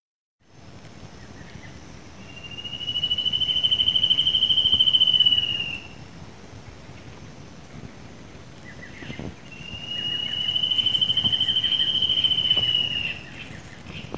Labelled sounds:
Spot-backed Antshrike (Hypoedaleus guttatus)
- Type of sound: song
- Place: Selva Iriapu, Puerto Iguazu, Misiones, Argentina
- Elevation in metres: 220
- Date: 2019-05-06 10:30
- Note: the recording was made with a cell phone in the Selva de Iryapu, Puerto Iguazu. It is the original recording